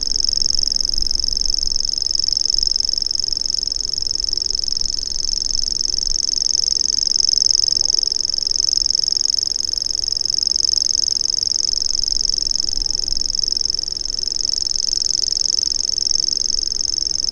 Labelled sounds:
Common Grasshopper Warbler (Locustella naevia)
- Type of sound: song